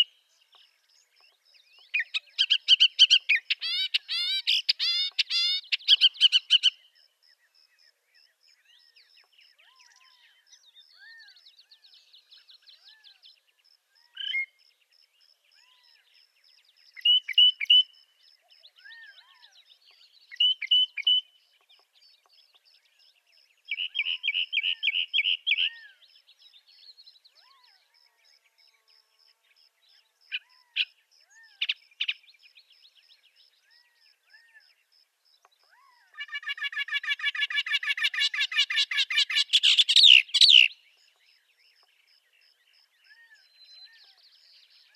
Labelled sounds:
Northern Mockingbird (Mimus polyglottos)
- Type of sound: song